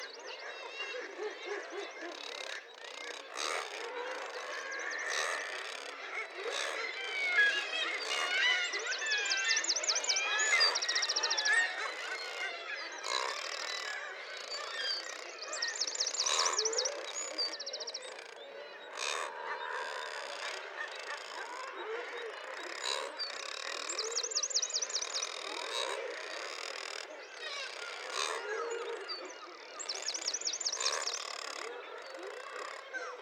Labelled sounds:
Razorbill (Alca torda)
- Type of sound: call
- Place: Wicklow, County Wicklow, Ireland
- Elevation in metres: 0
- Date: 2022-05-03 09:00
- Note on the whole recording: Calls from a copulating pair